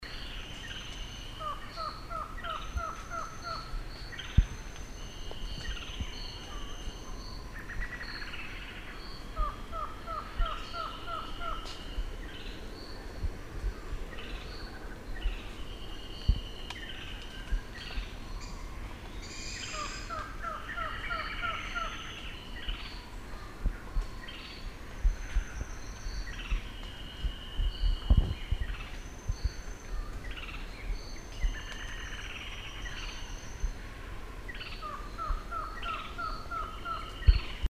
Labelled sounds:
White-shouldered Antshrike (Thamnophilus aethiops)
- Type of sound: song
- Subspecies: atriceps
- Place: Parauapebas, Para, Brazil
- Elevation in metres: 650
- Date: 2012-04-10 08:30